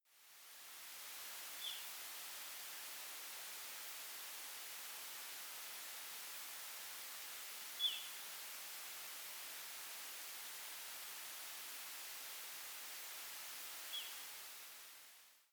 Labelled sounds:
Little Ringed Plover (Charadrius dubius)
- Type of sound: flight call, night flight call
- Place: Tarnos, Landes, Nouvelle-Aquitaine, France
- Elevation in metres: 40
- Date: 2019-08-02 03:00
- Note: Filters use : high pass filter : 2000 kHz - 12 dB, amplify : 20dB, fade in, fade out